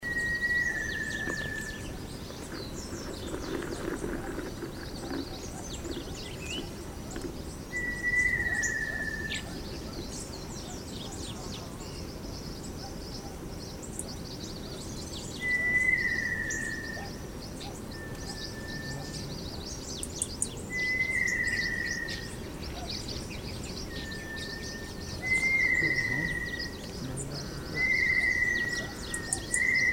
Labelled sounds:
Little Tinamou (Crypturellus soui)
- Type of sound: song
- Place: desierto de la Tatacoa_Huila, Colombia
- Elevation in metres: 700
- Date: 2011-05-25 08:00